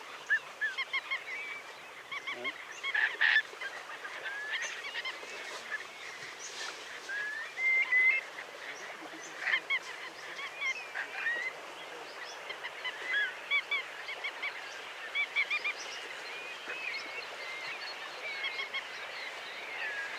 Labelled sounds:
Bar-tailed Godwit (Limosa lapponica)
- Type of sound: flight call
- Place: Saint-Quentin-en-Tourmont, Somme, Hauts-de-France, France
- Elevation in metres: 10
- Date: 2020-10-17 07:30
- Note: Id certainty = 90%, hesitation with Black-tailed